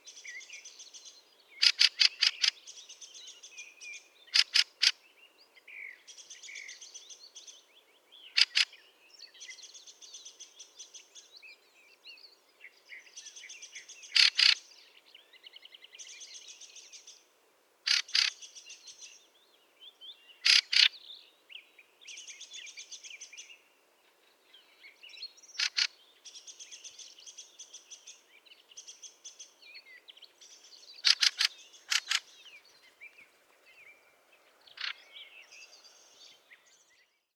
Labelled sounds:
Fieldfare (Turdus pilaris)